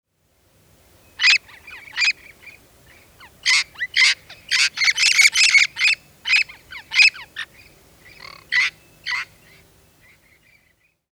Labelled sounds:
Orange-winged Amazon (Amazona amazonica)
- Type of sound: call, subsong
- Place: Queimados, Rio de Janeiro, Brazil
- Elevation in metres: 60
- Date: 2020-08-18 07:56